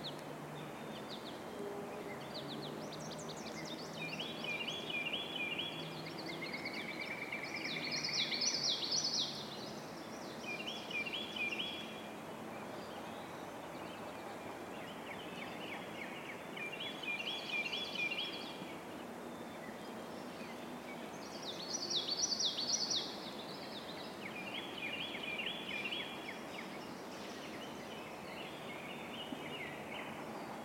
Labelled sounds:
Common Yellowthroat (Geothlypis trichas)
- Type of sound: song